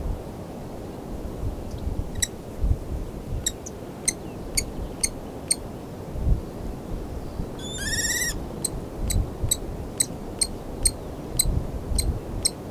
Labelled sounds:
Common Kestrel (Falco tinnunculus)